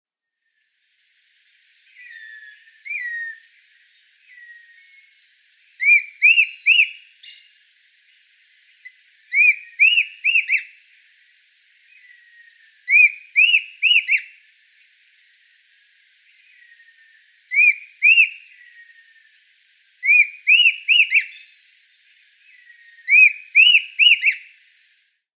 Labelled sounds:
Rufous-tailed Attila (Attila phoenicurus)
- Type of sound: song
- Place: São José dos Campos-São Paulo, Brazil
- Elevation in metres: 1
- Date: 2011-03-17 12:20